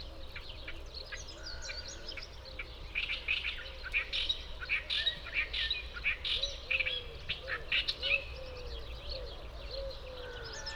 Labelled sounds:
Clamorous Reed Warbler (Acrocephalus stentoreus)
- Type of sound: song